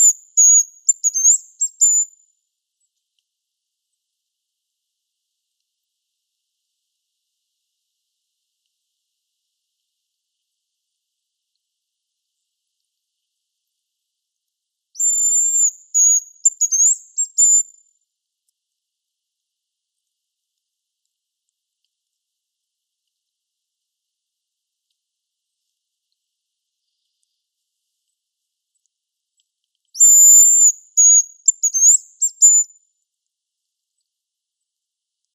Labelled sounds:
Hazel Grouse (Tetrastes bonasia)
- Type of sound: song